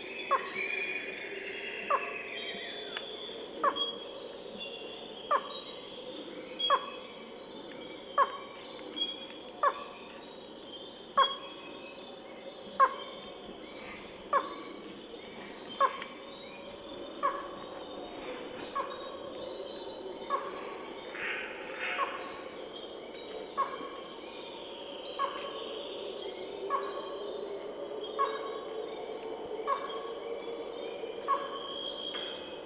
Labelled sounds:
Cryptic Forest Falcon (Micrastur mintoni)
- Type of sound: song